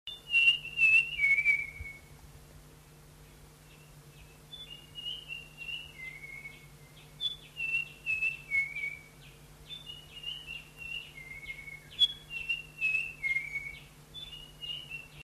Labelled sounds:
Papuan Logrunner (Orthonyx novaeguineae)
- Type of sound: song
- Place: Indonesia Lake Habbema trek, Snow Mountains, Papua, Indonesia